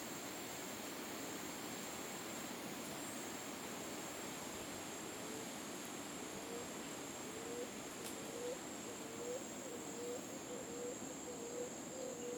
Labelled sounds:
Pacific Emerald Dove (Chalcophaps longirostris)
- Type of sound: call